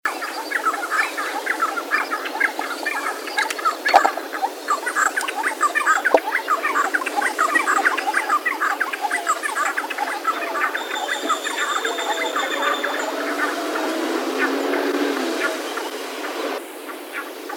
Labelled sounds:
Giant Wren (Campylorhynchus chiapensis)
- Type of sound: duet, song
- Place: Puerto Arista, Chiapas, Mexico
- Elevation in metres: 10
- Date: 2000-03-14 10:00
- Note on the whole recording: Natural songs from two pairs from pasture with some trees. While singing, fanned wings, and spread tail broadly, usually pair faced same direction. About 3-10m up. Passing cars and long pauses edited out